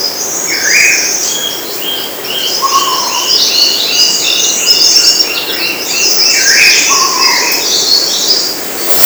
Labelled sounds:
Bay Woodpecker (Blythipicus pyrrhotis)
- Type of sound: song
- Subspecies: pyrrhotis
- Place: Ban Luang Resort, Doi Ang Khang, Chang Wat Chiang Mai, Thailand
- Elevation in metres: 1500
- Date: 2024-03-03 06:00